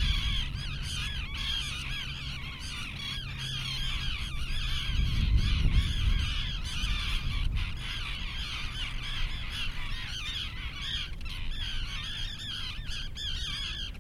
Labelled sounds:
White-cheeked Tern (Sterna repressa)